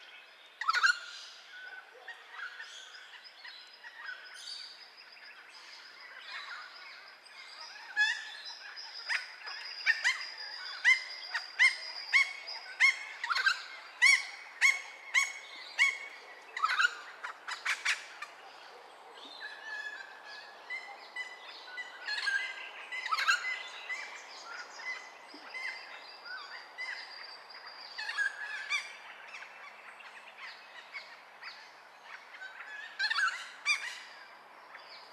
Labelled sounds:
Noisy Friarbird (Philemon corniculatus)
- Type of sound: call